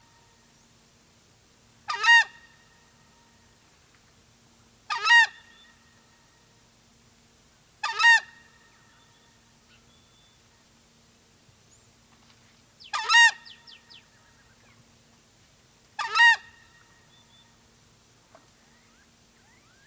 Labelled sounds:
Southern Screamer (Chauna torquata)
- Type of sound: call
- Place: Transpantaneira, Mato Grosso, Brazil
- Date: 2005-07-28 10:00
- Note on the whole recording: ID certainty 100%. (Archiv. tape 376 side B track 28 seq. A)